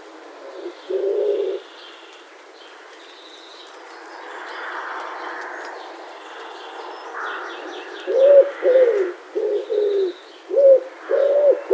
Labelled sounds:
Common Wood Pigeon (Columba palumbus)
- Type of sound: song